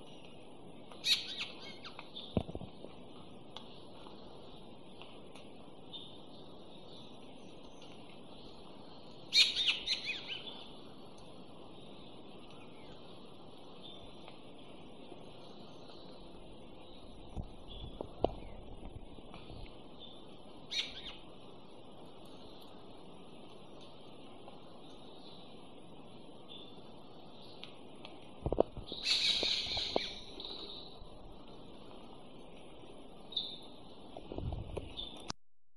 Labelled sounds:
Silvery-throated Jay (Cyanolyca argentigula)
- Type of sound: call
- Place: Parque Nacional Volcan Baru, Boquete, Chiriqui, Panama
- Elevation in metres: 2500
- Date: 2011-03-02 10:00
- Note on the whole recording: same birds as XC98332